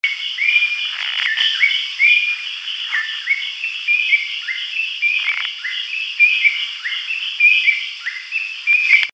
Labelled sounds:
Rusty-breasted Wren-Babbler (Gypsophila rufipectus)
- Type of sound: song
- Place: Danau Ranau, Bukit Barisan Selatan NP, Lampung, Sumatra, Indonesia
- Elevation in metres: 1450
- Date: 2009-07-05